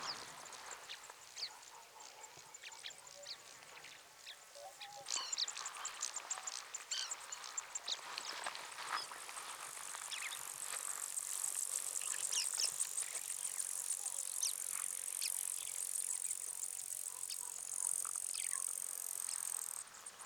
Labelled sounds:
Blyth's Pipit (Anthus godlewskii)
- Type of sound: flight call
- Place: Ögiy, Ulziit, Arkhangai, Mongolia
- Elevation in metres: 1300
- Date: 2022-09-09 08:00